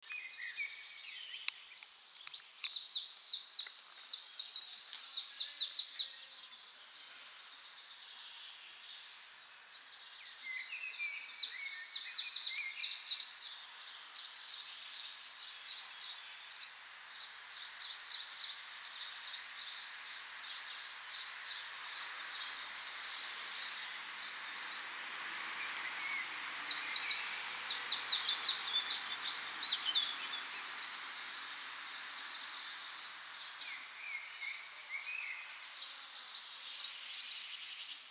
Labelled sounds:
Greenish Warbler (Phylloscopus trochiloides)
- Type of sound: call, song
- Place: Hel, pucki, pomorskie, Poland
- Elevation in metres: 10
- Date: 2018-06-02 07:00
- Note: same as XC420091